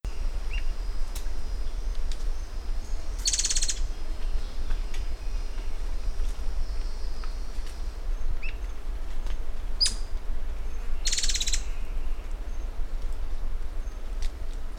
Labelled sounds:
Ferruginous Antbird (Drymophila ferruginea)
- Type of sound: call
- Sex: female, male
- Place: Macarani, Bahia, Brazil
- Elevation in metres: 320
- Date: 2016-09-21 12:00